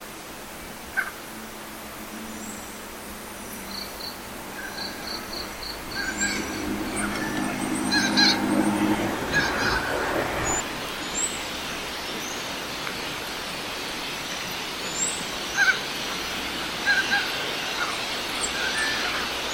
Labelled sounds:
Sulawesi Hornbill (Rhabdotorrhinus exarhatus)
- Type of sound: song
- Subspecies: sanfordi
- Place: Bantimurung - Bulusaraung National Park, Maros, South Sulawesi, Indonesia
- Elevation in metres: 240
- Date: 2014-09-07 08:00